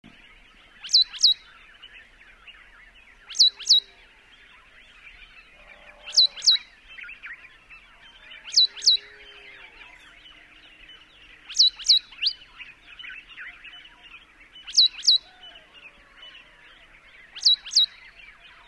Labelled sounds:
African Pied Wagtail (Motacilla aguimp)
- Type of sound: call
- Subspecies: vidua
- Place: Rwakobo Lodge, Uganda
- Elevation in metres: 1325
- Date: 2015-09-10 06:37